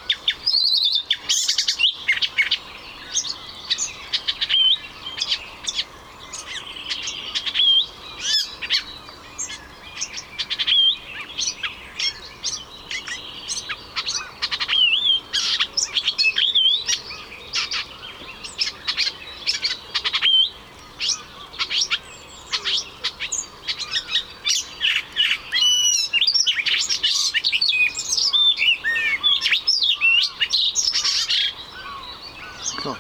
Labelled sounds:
Icterine Warbler (Hippolais icterina)
- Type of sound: song